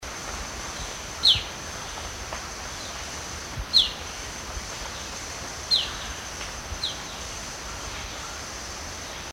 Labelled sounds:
Grey-throated White-eye (Zosterops rendovae)
- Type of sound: call
- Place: lower Baranaigasi Ridge, Makira, Solomon Islands
- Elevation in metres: 350
- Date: 2006-12-08 10:30
- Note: Tape ref. A 416-417